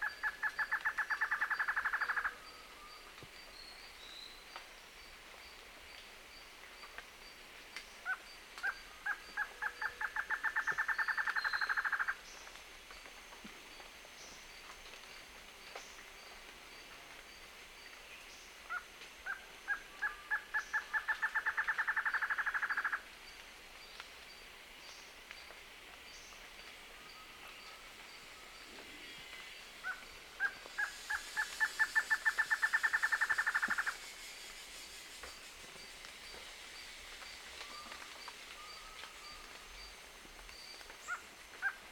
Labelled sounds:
Natterer's Slaty Antshrike (Thamnophilus stictocephalus)
- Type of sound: song